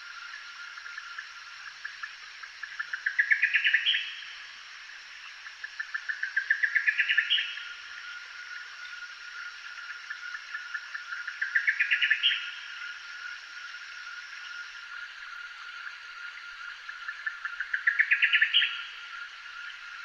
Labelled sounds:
Buff-collared Nightjar (Antrostomus ridgwayi)
- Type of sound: song